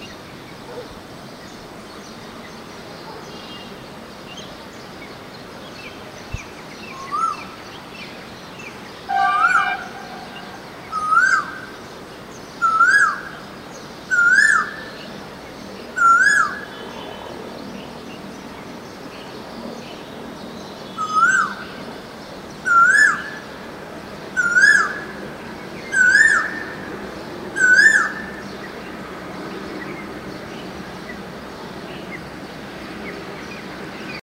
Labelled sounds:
Asian Koel (Eudynamys scolopaceus)
- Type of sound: song